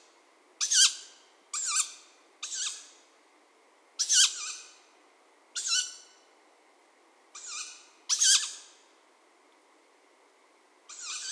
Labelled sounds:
Tawny Owl (Strix aluco)
- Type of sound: begging call